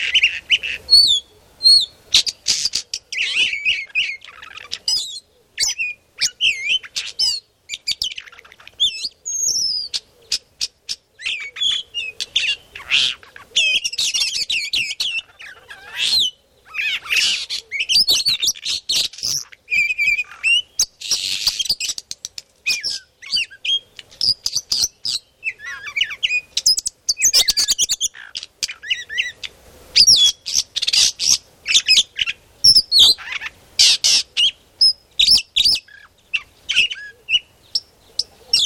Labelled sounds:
Mocking Cliff Chat (Thamnolaea cinnamomeiventris)
- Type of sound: song